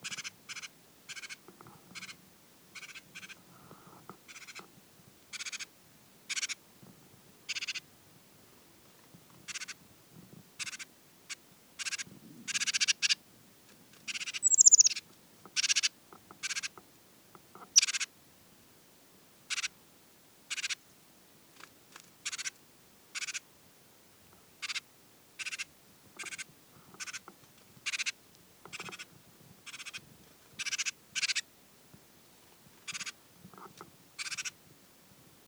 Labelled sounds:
Juniper Titmouse (Baeolophus ridgwayi)
- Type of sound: call